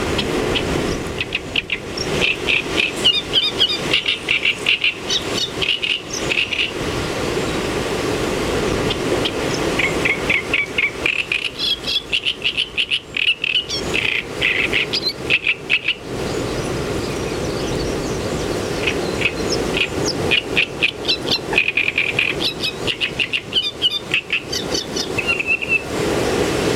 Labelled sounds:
Great Reed Warbler (Acrocephalus arundinaceus)
- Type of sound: song
- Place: Frossay, Loire-Atlantique, Pays de la Loire, France
- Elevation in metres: 0
- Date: 2021-05-19 12:00